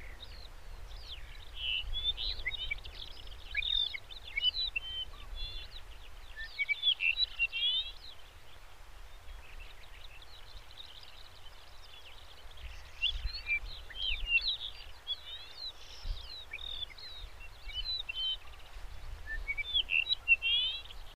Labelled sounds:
Dupont's Lark (Chersophilus duponti)
- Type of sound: song